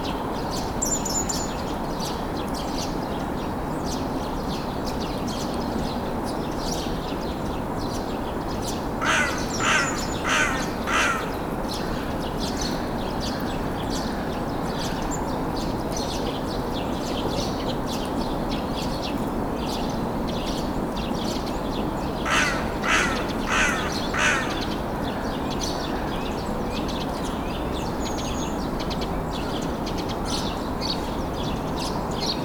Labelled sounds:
Eurasian Tree Sparrow (Passer montanus)